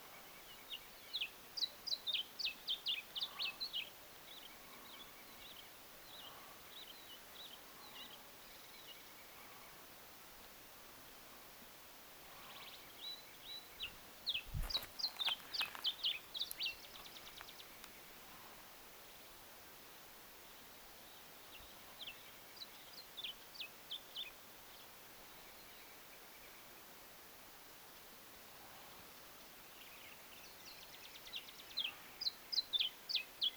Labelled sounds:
Grey-backed Cisticola (Cisticola subruficapilla)
- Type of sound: call